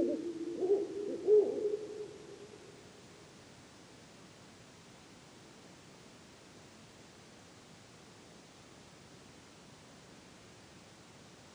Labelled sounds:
Ural Owl (Strix uralensis)
- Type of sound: song